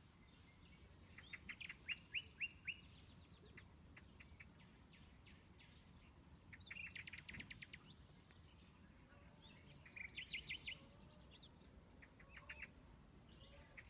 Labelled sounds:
Common Nightingale (Luscinia megarhynchos)
- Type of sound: song